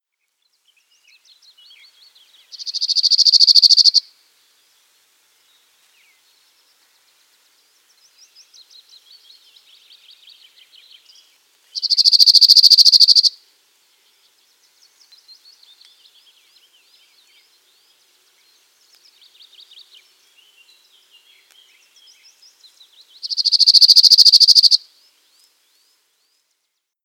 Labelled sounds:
Cirl Bunting (Emberiza cirlus)
- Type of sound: song
- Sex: male
- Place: Weert, Weert, Limburg, Netherlands
- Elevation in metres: 40
- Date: 2018-04-21 07:00
- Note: Long-staying vagrant